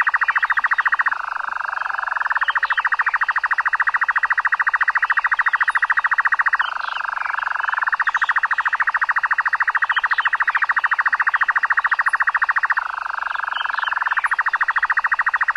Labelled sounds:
Square-tailed Nightjar (Caprimulgus fossii)
- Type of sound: song